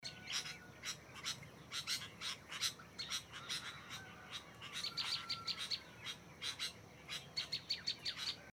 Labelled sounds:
Sooty-headed Bulbul (Pycnonotus aurigaster)
- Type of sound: alarm call
- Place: Hemen, Huangqiang, Haifeng, Shan Wei Shi, Guangdong Province, China
- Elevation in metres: 20
- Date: 2010-03-13 08:00